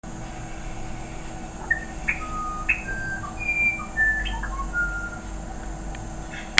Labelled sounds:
Musician Wren (Cyphorhinus arada)
- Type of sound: song
- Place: Peru Amazon Manu Lodge, Peru
- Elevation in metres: 1200
- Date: 2011-11-11 08:00